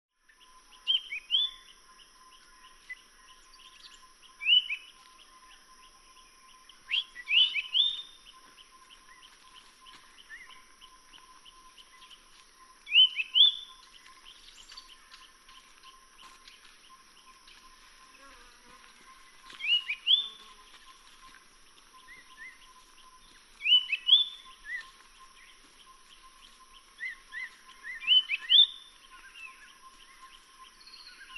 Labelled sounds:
Ansorge's Greenbul (Eurillas ansorgei)